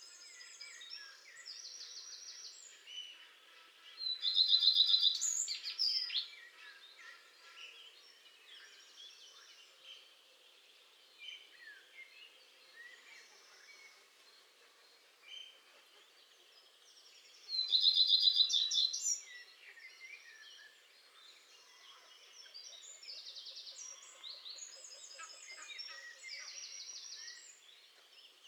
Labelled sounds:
Common Redstart (Phoenicurus phoenicurus)
- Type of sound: song